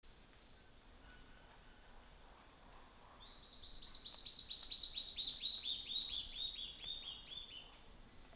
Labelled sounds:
Spot-backed Antbird (Hylophylax naevius)
- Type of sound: call
- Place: Novo Airao, Amazonas, Brazil
- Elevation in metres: 20
- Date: 2012-10-21 08:30